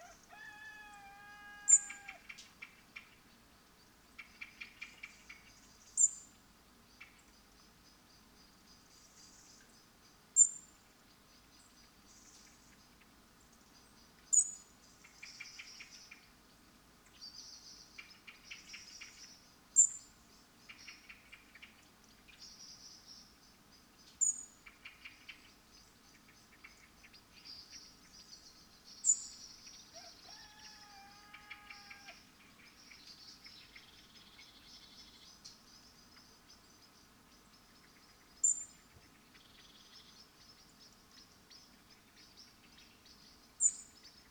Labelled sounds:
European Robin (Erithacus rubecula)
- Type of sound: call